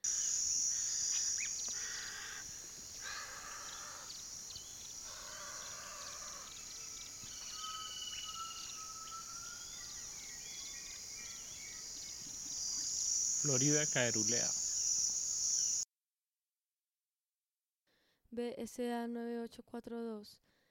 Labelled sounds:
Little Blue Heron (Egretta caerulea)
- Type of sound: song
- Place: Centro de Investigaciones Ecológicas La Macarena. Río Duda, Macarena, Meta, Colombia
- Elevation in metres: 500
- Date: 1993-03-04